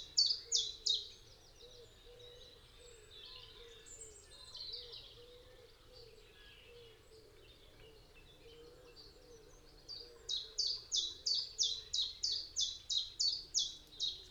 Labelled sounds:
Common Chiffchaff (Phylloscopus collybita)
- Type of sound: song